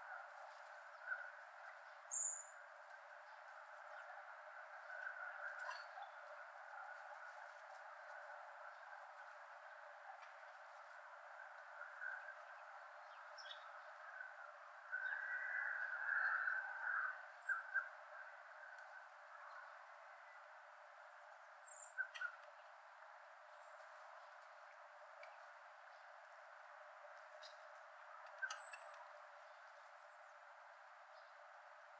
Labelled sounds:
Common Blackbird (Turdus merula)